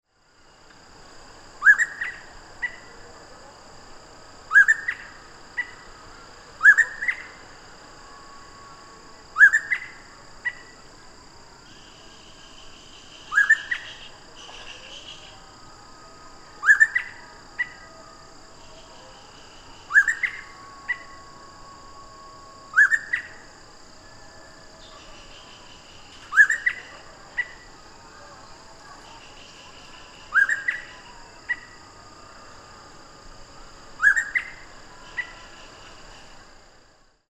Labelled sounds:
Rusty-cheeked Scimitar Babbler (Erythrogenys erythrogenys)